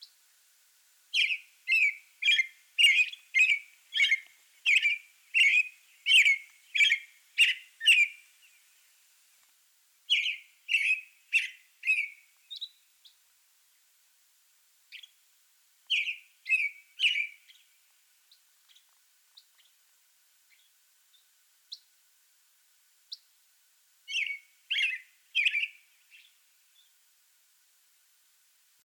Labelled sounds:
American Robin (Turdus migratorius)
- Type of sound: song